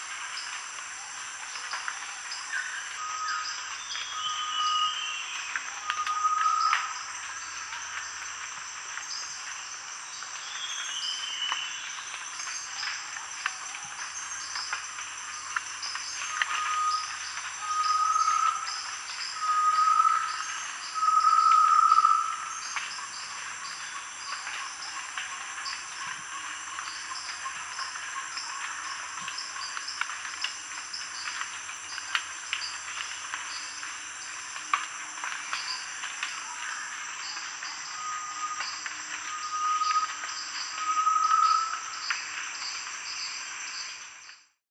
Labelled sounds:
Great Tinamou (Tinamus major)
- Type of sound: song